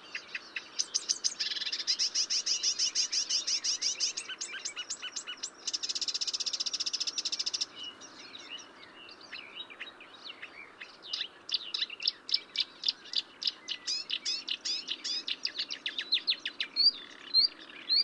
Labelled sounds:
Marsh Warbler (Acrocephalus palustris)
- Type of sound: song